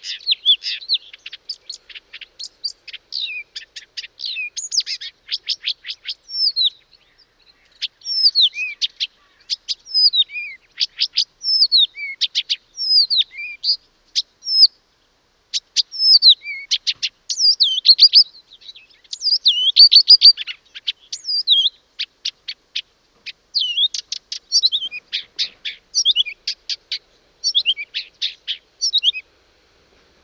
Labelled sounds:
Blyth's Reed Warbler (Acrocephalus dumetorum)
- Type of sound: song